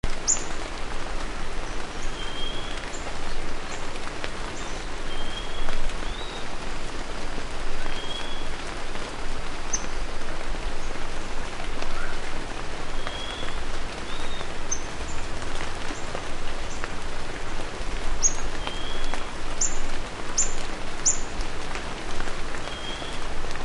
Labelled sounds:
Yellow-olive Flatbill (Tolmomyias sulphurescens)
- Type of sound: song
- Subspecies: aequatorialis
- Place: Jorupe Reserve, east of Macara, Loja, Ecuador
- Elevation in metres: 400
- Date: 2008-02-29 07:15
- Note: natural vocalization, bird seen well